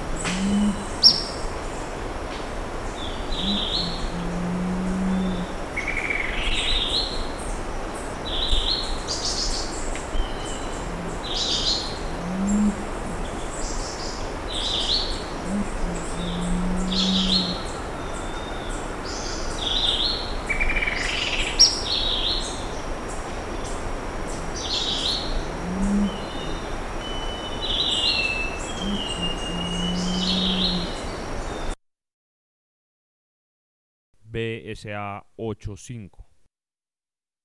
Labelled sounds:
Salvin's Curassow (Mitu salvini)
- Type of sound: song